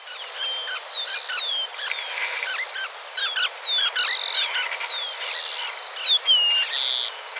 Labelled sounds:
Raimondi's Yellow Finch (Sicalis raimondii)
- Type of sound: flight call
- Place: Cuya, Arica, Región de Tarapacá, Chile
- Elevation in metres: 110
- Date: 2016-12-15 14:00